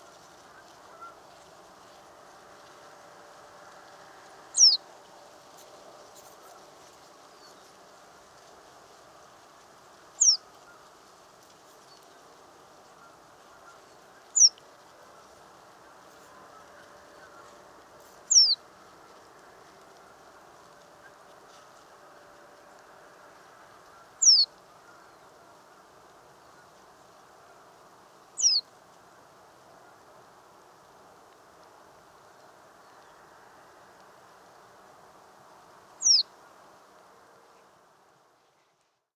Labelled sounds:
Common Reed Bunting (Emberiza schoeniclus)
- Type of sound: call